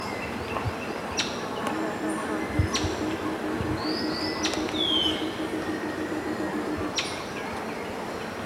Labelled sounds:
Black-girdled Barbet (Capito dayi)
- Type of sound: song
- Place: Rio Cristalino Jungle Lodge, Mato Grosso, Brazil
- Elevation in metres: 200
- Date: 2005-07-21 09:00
- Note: ID certainty 100%. (Archiv. tape 372 side A track 24 seq. B)